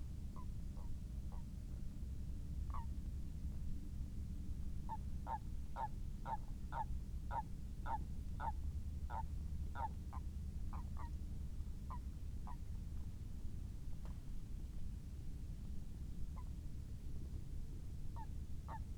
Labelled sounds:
Common Toad (Bufo bufo)
- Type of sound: advertisement call